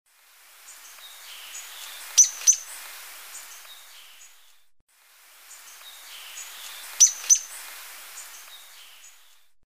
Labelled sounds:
Streaked Xenops (Xenops rutilans)
- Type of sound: alarm call, alarm calls
- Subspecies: guayae
- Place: Loja: Sozoranga area, Ecuador
- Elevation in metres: 1700